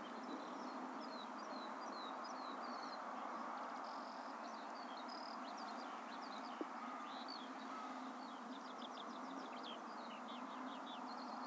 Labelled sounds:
Eurasian Skylark (Alauda arvensis)